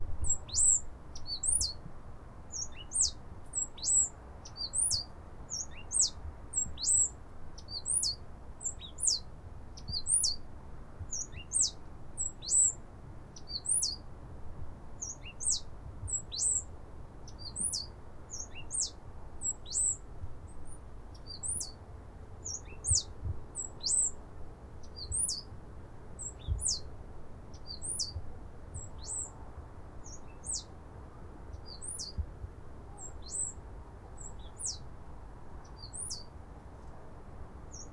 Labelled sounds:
Grey-browed Brushfinch (Arremon assimilis)
- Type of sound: song
- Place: Reserva Natural Parque Jaime Duque, Colombia
- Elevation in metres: 2700
- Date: 2019-03-17 09:00